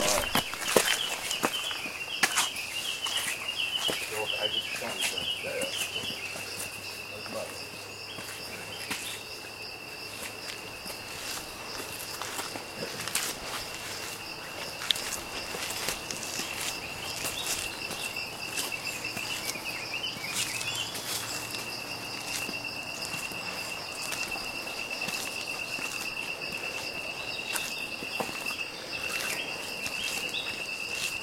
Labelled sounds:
Grey Longbill (Macrosphenus concolor)
- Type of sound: song
- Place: Kakum NP (walkway), Ghana
- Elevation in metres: 220
- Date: 2017-11-24 06:04